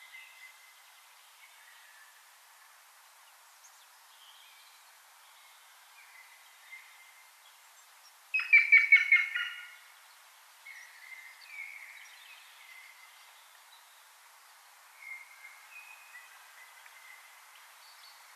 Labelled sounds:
Grey-headed Woodpecker (Picus canus)